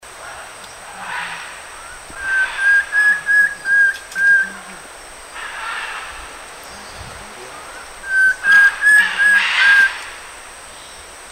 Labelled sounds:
Streak-chested Antpitta (Hylopezus perspicillatus)
- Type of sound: song
- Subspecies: lizanoi
- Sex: female
- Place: Carara National Park, Puntarenas Province, Costa Rica
- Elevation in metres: 20
- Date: 2014-01-19 10:00